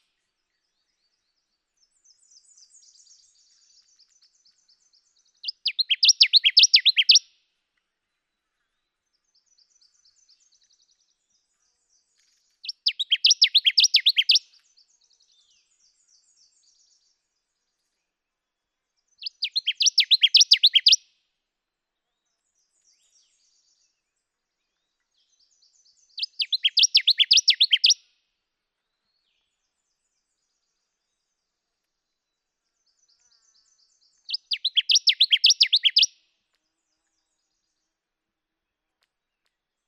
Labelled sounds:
Connecticut Warbler (Oporornis agilis)
- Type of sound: song